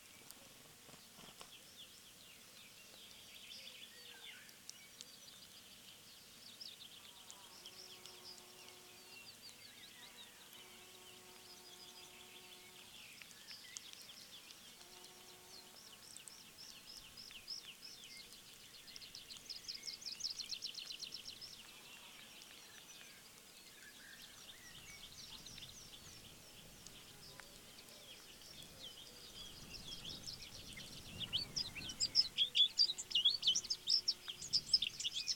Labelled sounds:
Red-backed Shrike (Lanius collurio)